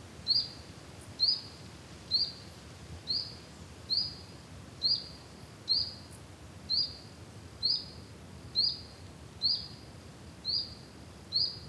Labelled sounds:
Common Chiffchaff (Phylloscopus collybita)